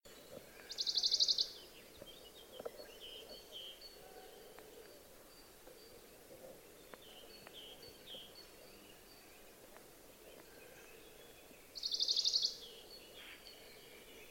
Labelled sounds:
Western Bonelli's Warbler (Phylloscopus bonelli)
- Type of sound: song
- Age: adult
- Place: Alt Camp (near Querol), Tarragona, Catalonia, Spain
- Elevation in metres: 460
- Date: 2023-03-23 09:00